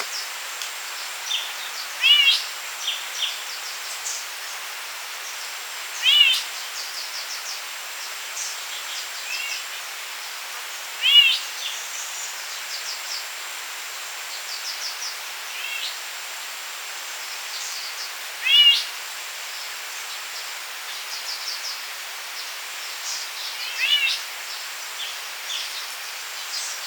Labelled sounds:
Grey-eyed Bulbul (Iole propinqua)
- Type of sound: call
- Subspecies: aquilonis
- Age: adult
- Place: 北念线, Baise, Guangxi, China
- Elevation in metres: 1200
- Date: 2022-07-31 12:30
- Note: Zoom F1+sgh6 recorded a pair of birds calling to each other after some playback, in a mixed bird flock with typical carst species